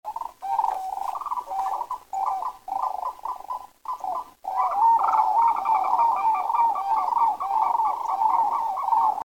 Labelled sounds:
Sandhill Crane (Antigone canadensis)
- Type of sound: call
- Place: Ciudad Cerralvo, Cerralvo, Nuevo León, Mexico
- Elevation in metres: 260
- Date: 2024-01-28 11:34